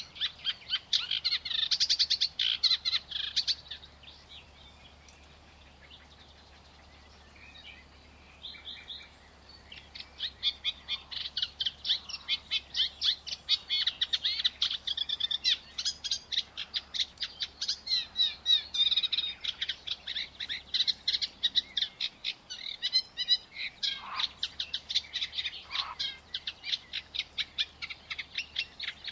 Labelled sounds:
Eurasian Reed Warbler (Acrocephalus scirpaceus)
- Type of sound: song